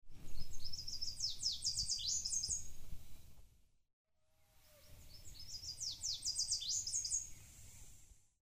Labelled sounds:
Chestnut-capped Warbler (Basileuterus delattrii)
- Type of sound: song
- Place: San Miguel, El Salvador
- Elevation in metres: 70
- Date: 2016-07-09 11:30
- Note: Not a common song. Amplified recording